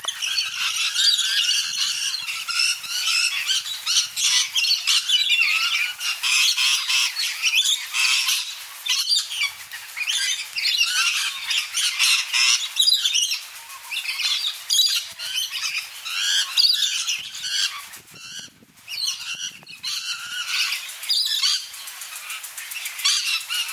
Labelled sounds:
Red-collared Lorikeet (Trichoglossus rubritorquis)
- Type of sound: call
- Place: Pine Creek, Victoria - Daly Shire, Northern Territory, Australia
- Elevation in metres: 200
- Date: 2019-09-01 11:30
- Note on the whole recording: Calls from a flock of 5 individuals in the interior palm trees at Lazy Lizard Caravan Park, Pine Creek. Same location as XC502095. A different group but probably includes some of the same individuals as earlier recording because the total flock is dispersed in several trees and numbers about 25 to 30 individuals. The total flock has been flying and calling in this area for about 30 minutes